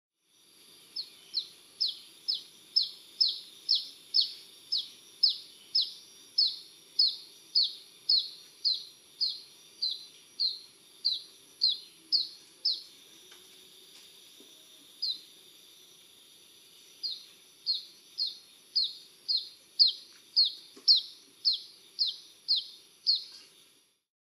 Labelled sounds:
Brown-throated Sunbird (Anthreptes malacensis)
- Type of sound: song
- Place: Lodge area. Taman Negara, Pahang, Malaysia
- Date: 2014-06-04 12:00